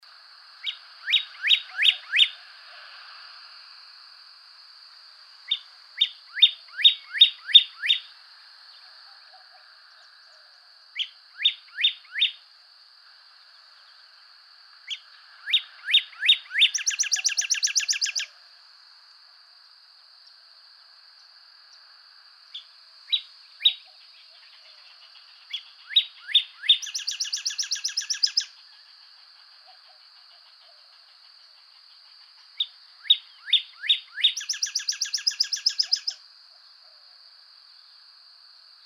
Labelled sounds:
Northern Cardinal (Cardinalis cardinalis)
- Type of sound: song
- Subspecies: affinis
- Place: Estero El Soldado, San Carlos, Guaymas, Sonora, Mexico
- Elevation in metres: 0
- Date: 2018-05-08 05:30
- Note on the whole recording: singing from top of 2-3m low mangroves along Estero El Soldado